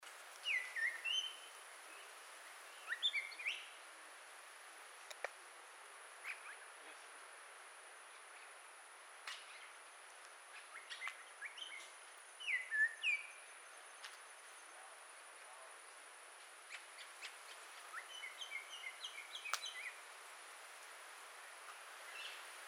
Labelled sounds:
Lesser Vasa Parrot (Coracopsis nigra)
- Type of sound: call
- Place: Berenty Reserve, Toliara Prov., Madagascar
- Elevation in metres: 30
- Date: 2008-11-25 17:00
- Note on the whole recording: Whistles while perched, chatter in flight